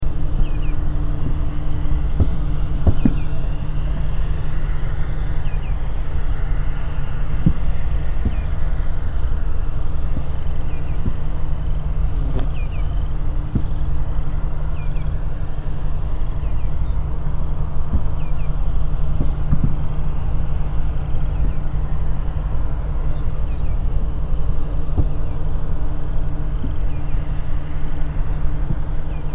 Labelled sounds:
Lesser Yellowlegs (Tringa flavipes)
- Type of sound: call
- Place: Wood Buffalo (near Fort McMurray), Division No. 16, Alberta, Canada
- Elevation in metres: 260
- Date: 2013-06-26 05:00